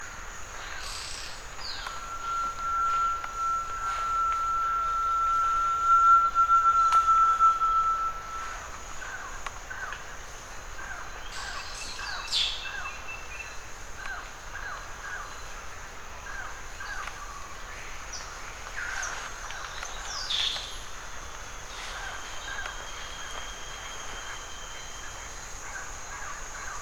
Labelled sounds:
Brazilian Tinamou (Crypturellus strigulosus)
- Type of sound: song
- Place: Rio Cristalino Jungle Lodge, Mato Grosso, Brazil
- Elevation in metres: 200
- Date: 2005-07-24 08:30